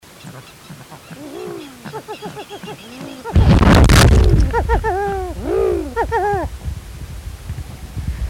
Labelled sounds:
Giant Coot (Fulica gigantea)
- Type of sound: call
- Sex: male
- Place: Jujuy: Lagunilla de Pozuelos, Argentina
- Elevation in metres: 3765
- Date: 2009-03-20
- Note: Tape ref. A A 455